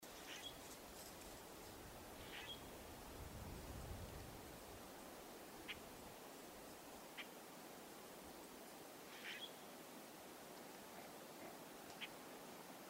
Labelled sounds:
Common Grackle (Quiscalus quiscula)
- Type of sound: call
- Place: Bear Creek, Oakland County, Michigan, United States
- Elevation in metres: 300
- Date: 2016-02-27 09:00